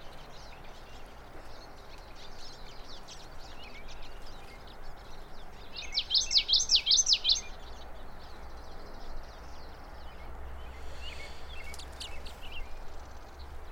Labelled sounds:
Common Yellowthroat (Geothlypis trichas)
- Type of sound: song